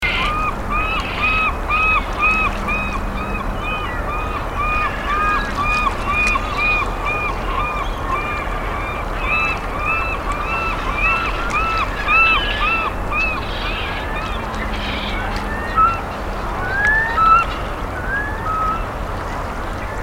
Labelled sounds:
Glaucous-winged Gull (Larus glaucescens)
- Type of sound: call
- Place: Rocky Point Bird Observatory, Metchosin, Vancouver Island, BC, Canada
- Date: 2012-08-13 10:14